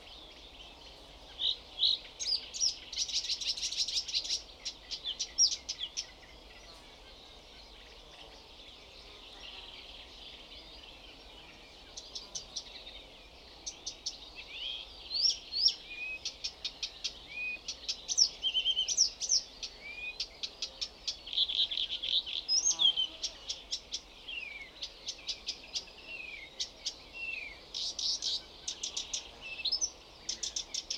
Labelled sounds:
Blyth's Reed Warbler (Acrocephalus dumetorum)
- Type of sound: song